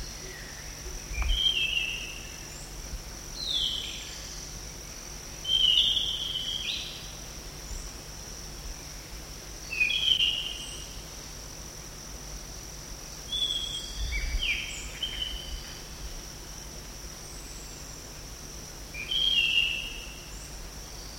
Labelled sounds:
Orange-sided Thrush (Geokichla peronii)
- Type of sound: song